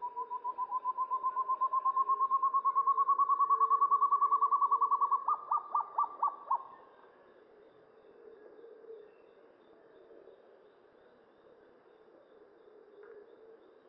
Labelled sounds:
Short-tailed Antthrush (Chamaeza campanisona)
- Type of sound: song